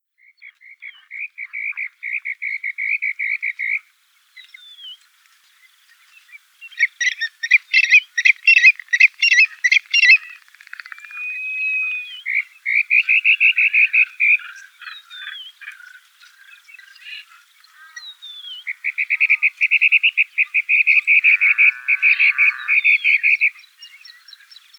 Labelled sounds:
Spike-heeled Lark (Chersomanes albofasciata)
- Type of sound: call
- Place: City of Matlosana, Southern DC, North West, South Africa
- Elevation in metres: 1400
- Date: 2018-02-13 10:00
- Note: Birds calling from ground in ploughed field